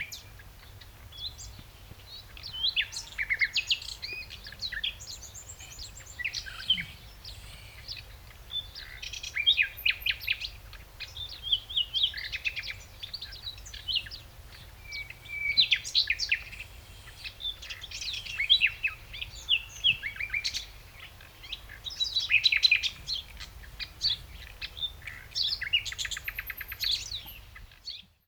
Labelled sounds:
Common Nightingale (Luscinia megarhynchos)
- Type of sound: song